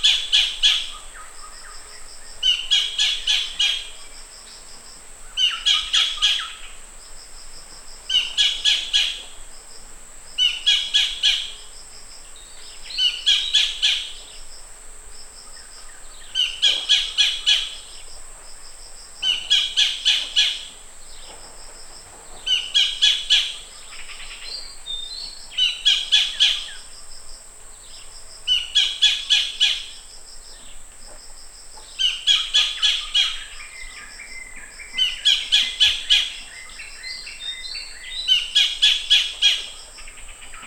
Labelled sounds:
Collared Kingfisher (Todiramphus chloris)
- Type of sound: song